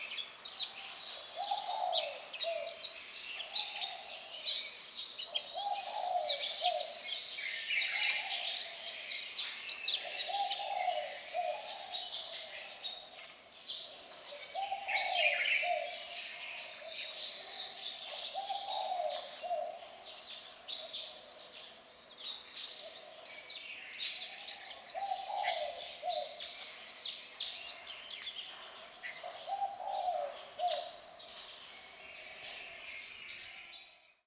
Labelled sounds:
Swinhoe's White-eye (Zosterops simplex)